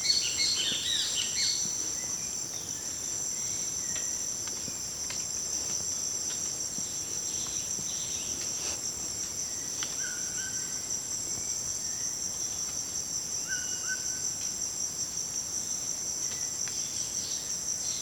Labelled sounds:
White-throated Toucan (Ramphastos tucanus)
- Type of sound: song